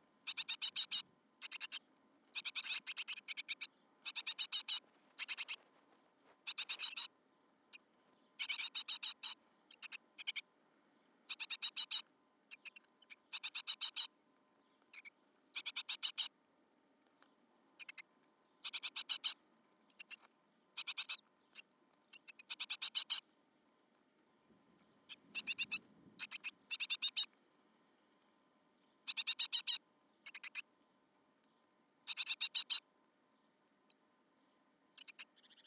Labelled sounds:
Great Tit (Parus major)